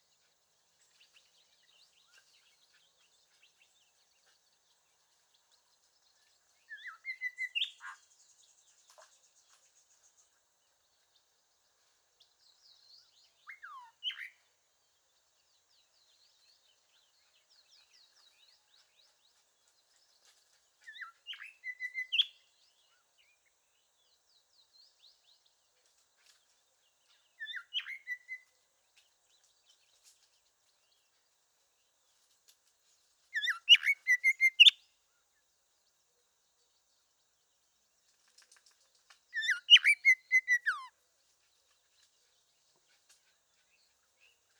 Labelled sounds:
Blue Mockingbird (Melanotis caerulescens)
- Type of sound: song